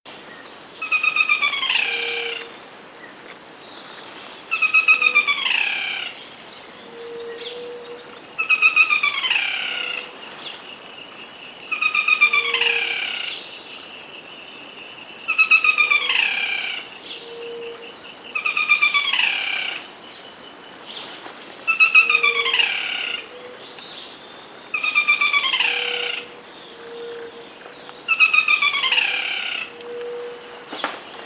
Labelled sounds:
Buff-throated Foliage-gleaner (Automolus ochrolaemus)
- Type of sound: alarm call
- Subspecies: pallidigularis
- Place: Ayampe, Manabi, Ecuador
- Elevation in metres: 220
- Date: 2012-09-24 07:10